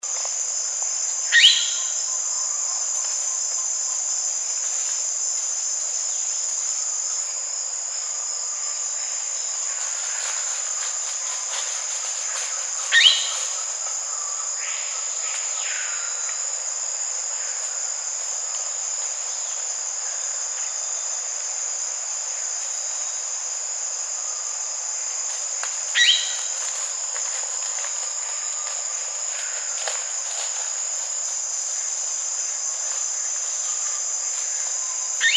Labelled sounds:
Orange-cheeked Parrot (Pyrilia barrabandi)
- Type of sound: call
- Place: Tapauá, Amazonas, Brazil
- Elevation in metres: 70
- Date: 2012-08-28 10:00